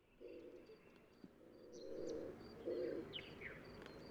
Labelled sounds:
Dusky Turtle Dove (Streptopelia lugens)
- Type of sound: song
- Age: adult
- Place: ابها, Asir Principality, Aseer Province, Saudi Arabia
- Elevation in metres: 2600
- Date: 2024-03-02 16:00